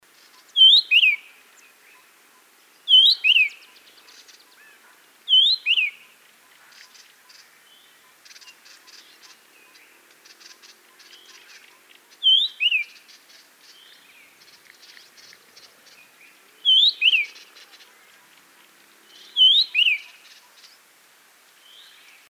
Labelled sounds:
White-browed Scrub Robin (Cercotrichas leucophrys)
- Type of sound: call
- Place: Kijabe, Kenya
- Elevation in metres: 2000
- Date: 2018-11-29 08:49